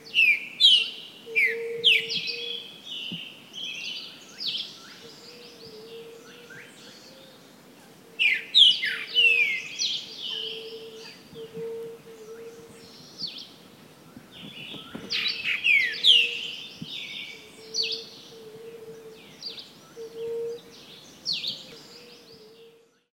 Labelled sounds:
Streaked Saltator (Saltator striatipectus)
- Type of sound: song